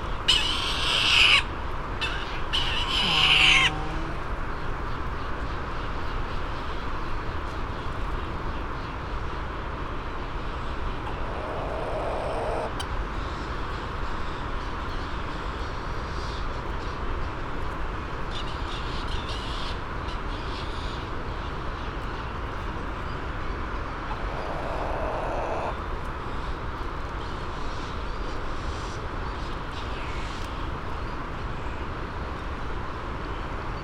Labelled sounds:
Bonin Petrel (Pterodroma hypoleuca)